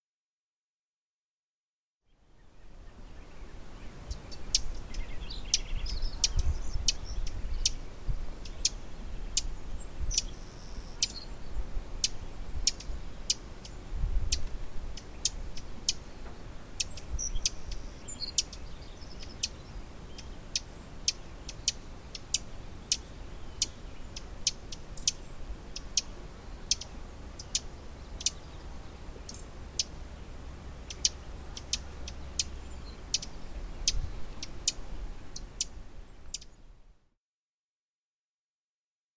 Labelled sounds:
Lincoln's Sparrow (Melospiza lincolnii)
- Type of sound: call
- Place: Fraser-Fort George D (near Prince George), Fraser-Fort George, British Columbia, Canada
- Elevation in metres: 700
- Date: 2016-07-02 13:11
- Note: Recorded roadside from a willow thicket beside a farm field